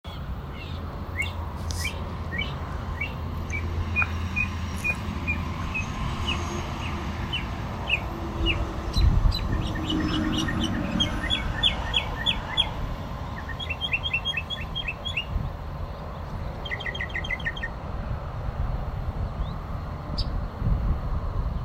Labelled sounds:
Northern Mockingbird (Mimus polyglottos)
- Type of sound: imitation, song, mimicry/imitation
- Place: FM 126, Merkel, Taylor County, Texas, United States
- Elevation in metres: 550
- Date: 2021-06-08 12:00